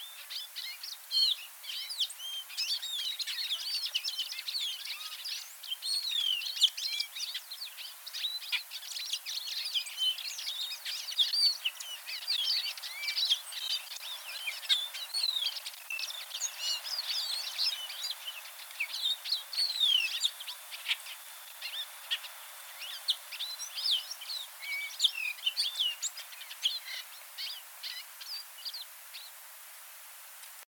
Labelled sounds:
Thick-billed Siskin (Spinus crassirostris)